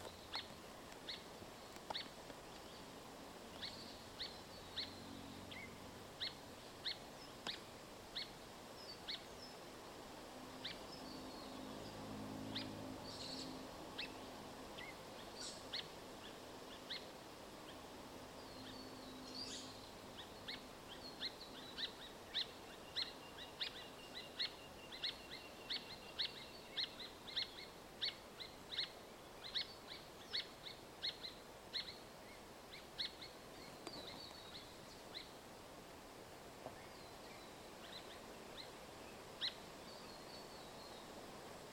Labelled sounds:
Fuscous Honeyeater (Ptilotula fusca)
- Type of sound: alarm call
- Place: Springvale Road, Wondecla, Queensland, Australia
- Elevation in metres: 950
- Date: 2020-05-09 15:30
- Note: The alarm calls (due to an Accipiter) from what is called Fuscous Honeyeater here, also known as Herberton Honeyeater as uncertain what these birds really are, maybe Yellow-tinted or perhaps another cryptic species